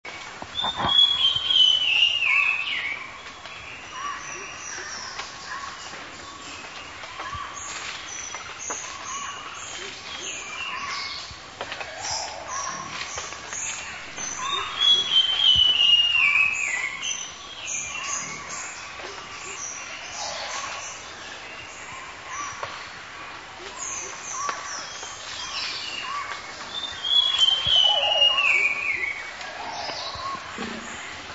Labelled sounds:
Blue-black Grosbeak (Cyanoloxia cyanoides)
- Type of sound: song
- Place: Caracol ruins, Belize
- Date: 2000-03-22